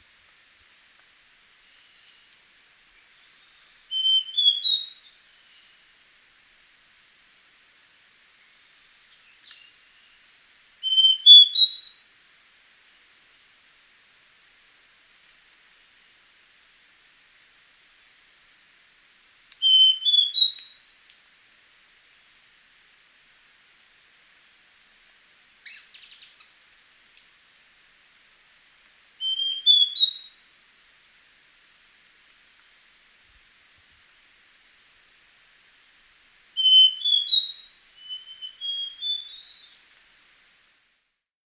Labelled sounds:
Northern Chestnut-tailed Antbird (Sciaphylax castanea)
- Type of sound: song